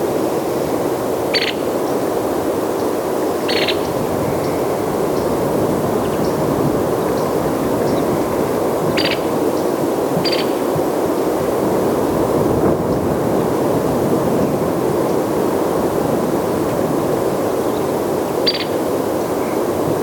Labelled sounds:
White-headed Woodpecker (Leuconotopicus albolarvatus)
- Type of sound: call
- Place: Mt. Pinos, Cuddy Valley Road mile 13.28, Ventura County, California, United States
- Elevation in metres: 2500
- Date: 2018-07-14 17:27
- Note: Recorded in open forest with Jeffrey pine, sugar pine, and white fir. Recorded in moderately windy conditions. Equipment: Sound Devices MixPre 3, Sennheiser ME62, and a Telinga 22 inch parabolic dish. Edits: trimmed and normalized to -3 dB. The limted was turned on